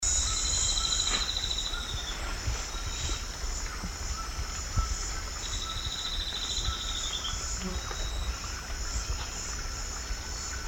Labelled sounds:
Spot-winged Antbird (Myrmelastes leucostigma)
- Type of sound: song
- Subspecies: subplumbeus
- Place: Orellana: 'Maxus' road km 37 (27 km SSE Pompeya), Ecuador
- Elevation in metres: 250
- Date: 1994-10-31